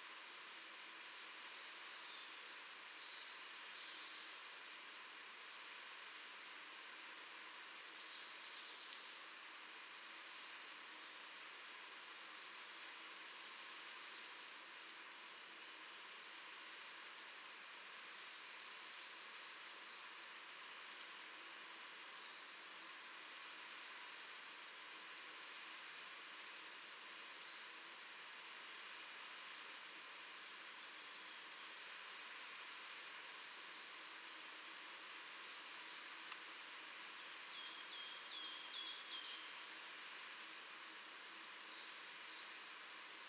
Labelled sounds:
Coal Tit (Periparus ater)
- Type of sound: song